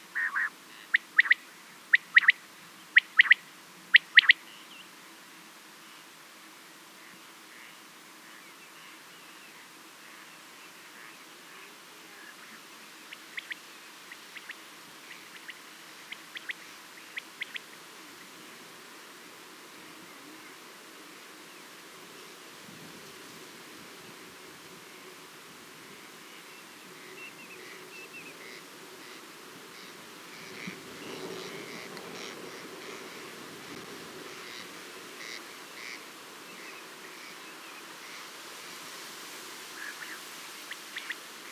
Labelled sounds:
Common Quail (Coturnix coturnix)
- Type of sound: song